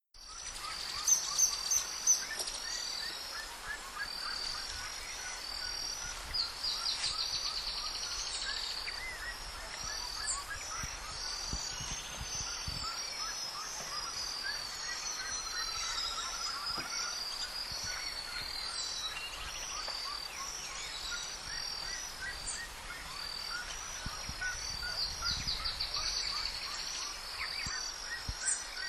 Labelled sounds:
Red-legged Seriema (Cariama cristata)
- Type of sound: duet, song
- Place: Parte Alta de Ubatuba (Pico da Saudade), SP, Brazil
- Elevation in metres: 1200
- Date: 2018-07-28 08:28
- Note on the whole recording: Aves em área rural, com fragmentos extensos de Floresta montana ao redor. Região pouquíssimo conhecida no município de Ubatuba, e que nas poucas expedições ornitológicas à região mostrou um grande número de espécies novas para a lista do município. As aves cantavam ao amanhecer, porém bem longes em algum ponto próximo ao Rio Poruba. Não há muitos detalhes sobre o comportamento dos indivíduos , pois não foram visualizados. Dia de muito sol , porém bastante frio por se tratar de uma região serrana